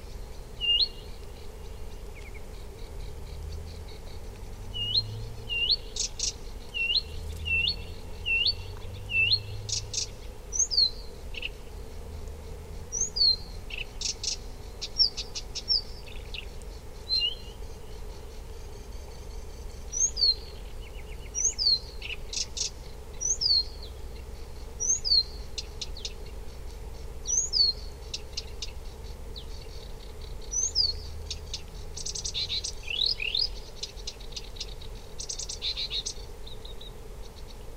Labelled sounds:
Blyth's Reed Warbler (Acrocephalus dumetorum)